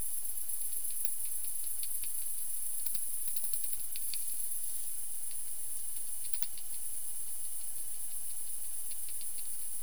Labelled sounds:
Brown Long-eared Bat (Plecotus auritus)
- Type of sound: social call
- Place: Arrondissement Sint-Niklaas (near Stekene), East Flanders, Flanders, Belgium
- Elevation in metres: 20
- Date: 2023-07-16 23:16